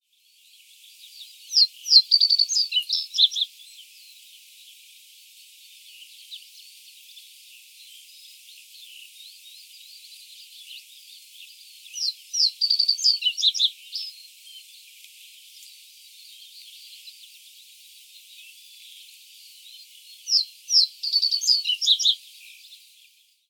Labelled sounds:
Common Reed Bunting (Emberiza schoeniclus)
- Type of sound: song
- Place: Oestermoor, Hennstedt, Dithmarschen, Schleswig-Holstein, Germany
- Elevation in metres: 1
- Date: 2011-06-03